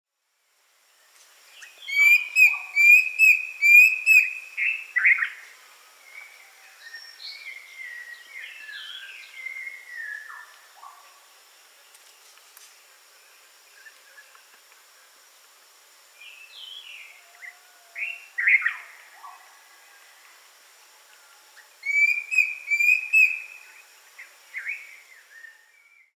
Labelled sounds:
Klaas's Cuckoo (Chrysococcyx klaas)
- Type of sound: song
- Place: Mwekera Forestry College, Kitwe, Copperbelt, Zambia
- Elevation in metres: 1200
- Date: 2021-10-24 07:00